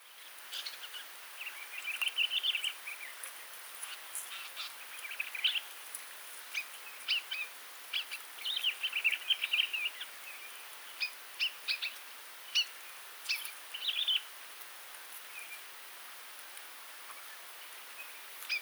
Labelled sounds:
Whistling Cisticola (Cisticola lateralis)
- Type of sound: call, song
- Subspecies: lateralis
- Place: Kafountine, Bignona, Casamance, Senegal
- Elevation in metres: 5
- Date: 2019-05-19 09:00